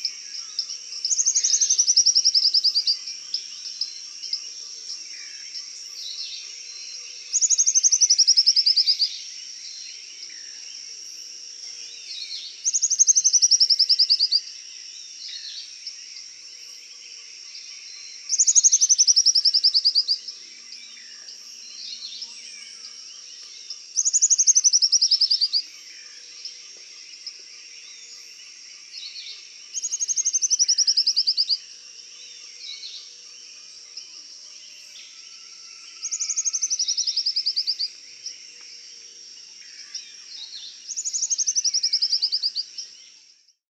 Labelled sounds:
Tropical Gnatcatcher (Polioptila plumbea)
- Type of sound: song